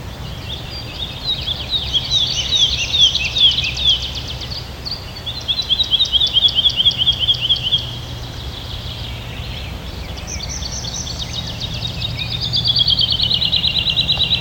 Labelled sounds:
Woodlark (Lullula arborea)
- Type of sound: song
- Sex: male
- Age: adult
- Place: Lomyran, Sundsvall, Västernorrlands län, Sweden
- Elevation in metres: 50
- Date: 2021-06-10 03:45